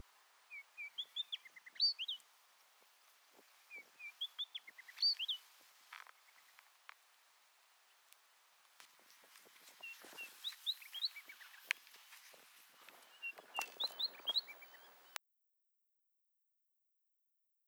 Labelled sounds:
Rufous Fieldwren (Calamanthus campestris)
- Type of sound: song
- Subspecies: rubiginosus
- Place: Kalbarri, Shire of Northampton, Western Australia, Australia
- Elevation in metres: 60
- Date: 2020-12-10 18:30